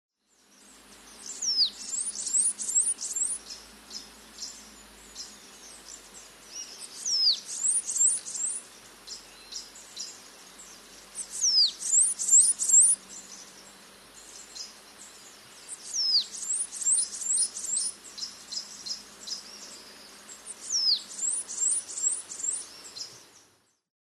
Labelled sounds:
Bananaquit (Coereba flaveola)
- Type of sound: song
- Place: Florencia road, Caquetá, Colombia
- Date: 2021-11-17 09:30